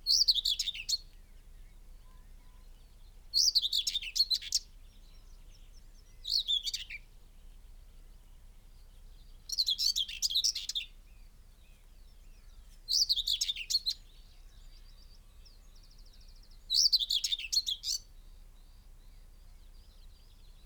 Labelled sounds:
Common Whitethroat (Curruca communis)
- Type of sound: song